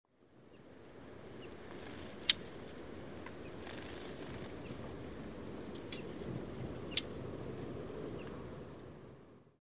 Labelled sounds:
Spinifexbird (Poodytes carteri)
- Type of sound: call
- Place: Shothole Canyon Road, Exmouth, Australia
- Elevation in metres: 30
- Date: 2012-05-19 10:11
- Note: Recording equipment: Telinga Pro 7 Stereo Dat mic, sound devices 702